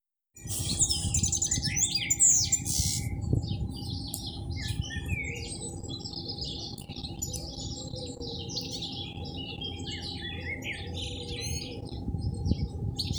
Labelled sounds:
European Goldfinch (Carduelis carduelis)
- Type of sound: call, song
- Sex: male
- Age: adult
- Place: Göttingen, Niedersachsen, Germany
- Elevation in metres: 160
- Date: 2020-05-14 10:00
- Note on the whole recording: Lovely bird and song in a tree in the street , I think that he was delivering a kind of alarm call. Recording distance 5 meters